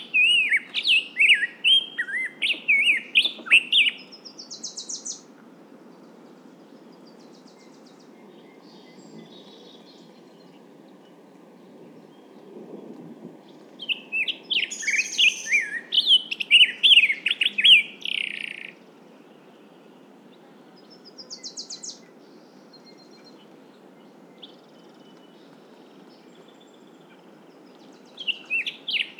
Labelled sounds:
Black-headed Grosbeak (Pheucticus melanocephalus)
- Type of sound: song